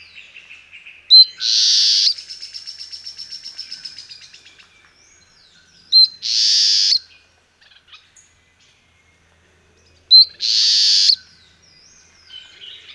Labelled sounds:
Ochre-rumped Antbird (Drymophila ochropyga)
- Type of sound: song